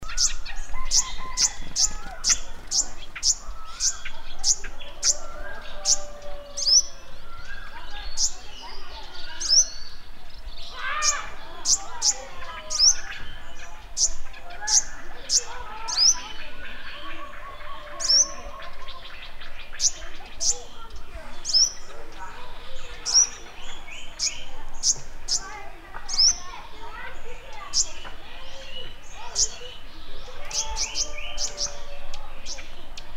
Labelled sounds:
Purple Sunbird (Cinnyris asiaticus)
- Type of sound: call
- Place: Pun-Pun Organic Farm, Amphoe Mae Taeng, Chang Wat Chiang Mai, Thailand
- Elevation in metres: 380
- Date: 2016-01-19 06:54
- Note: Buzzy notes from bird flying around treetops, 10m from recordist near farm entrance